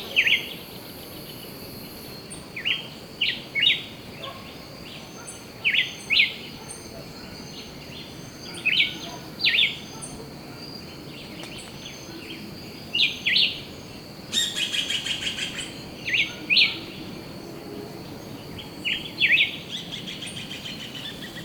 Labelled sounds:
Black-whiskered Vireo (Vireo altiloquus)
- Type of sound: song